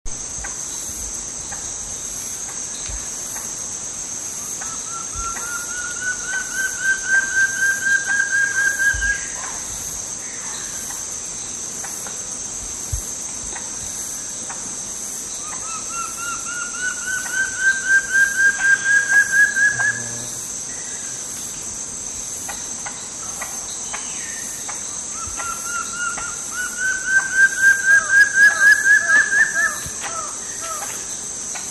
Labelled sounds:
Undulated Antshrike (Frederickena unduliger)
- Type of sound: song
- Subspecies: diversa
- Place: Pantiacolla Lodge, Manu, Madre de Dios, Peru
- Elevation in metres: 400
- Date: 2003-10-01